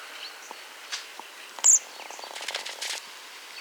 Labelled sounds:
Redwing (Turdus iliacus)
- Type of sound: flight call
- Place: Armorique Natural Regional Park (near Ouessant), Finistère, Bretagne, France
- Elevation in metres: 30
- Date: 2018-10-29 09:00